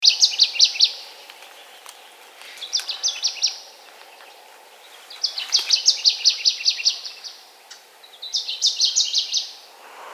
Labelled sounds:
Papuan Scrubwren (Aethomyias papuensis)
- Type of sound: song
- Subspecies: buergersi
- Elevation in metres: 2800
- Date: 2013-07-24 14:32